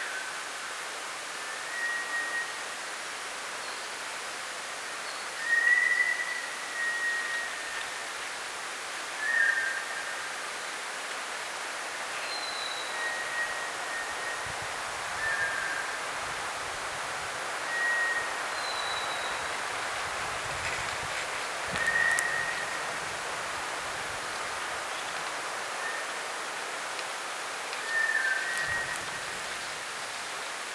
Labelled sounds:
White's Thrush (Zoothera aurea)
- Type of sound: song